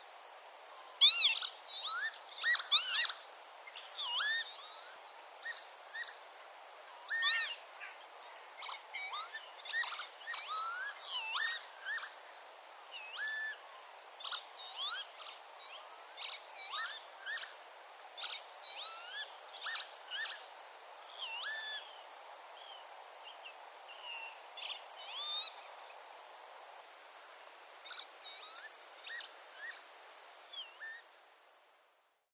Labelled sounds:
Northern Lapwing (Vanellus vanellus)